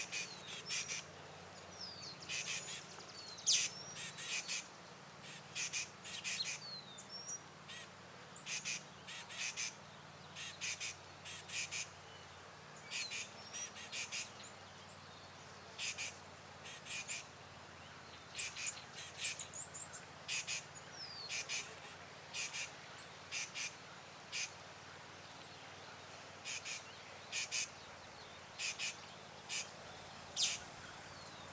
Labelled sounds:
Rattling Cisticola (Cisticola chiniana)
- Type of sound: song